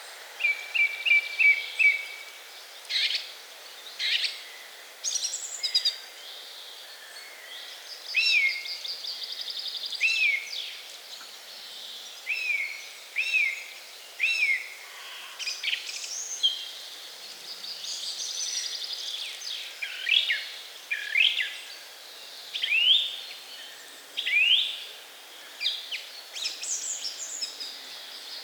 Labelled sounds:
Song Thrush (Turdus philomelos)